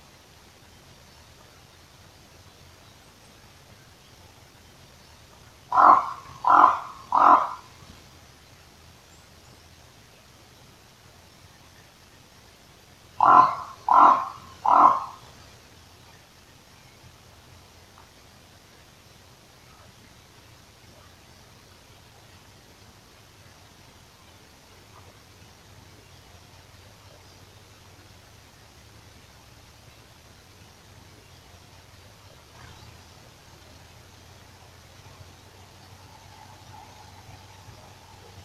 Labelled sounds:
Northern Raven (Corvus corax)